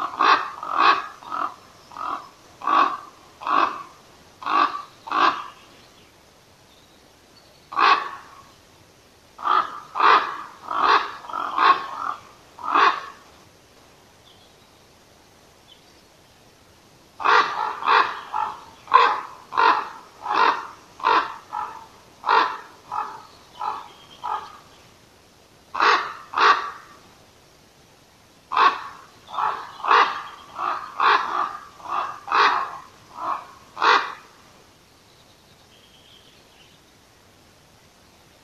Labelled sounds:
Northern Raven (Corvus corax)
- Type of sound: call